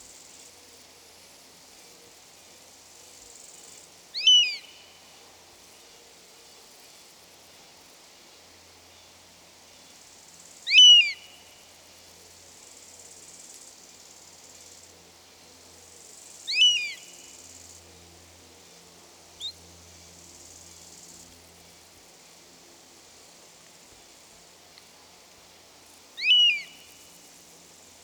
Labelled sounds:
European Honey Buzzard (Pernis apivorus)
- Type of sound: flight call